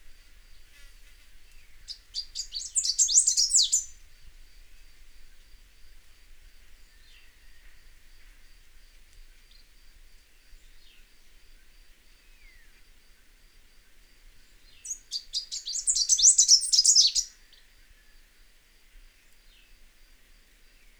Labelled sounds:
Chestnut-capped Warbler (Basileuterus delattrii)
- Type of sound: song
- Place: Puntarenas, Costa Rica
- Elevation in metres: 1400
- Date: 2013-05-27 09:26